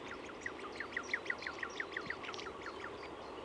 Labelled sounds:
Common Shelduck (Tadorna tadorna)
- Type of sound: flight call
- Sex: female, male
- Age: adult
- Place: Bréhal, Manche, Normandie, France
- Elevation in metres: 0
- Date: 2023-05-03 17:35